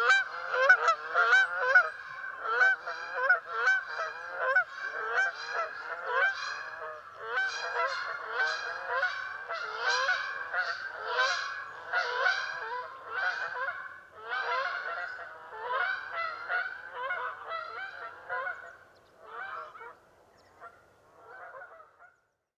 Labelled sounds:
Canada Goose (Branta canadensis)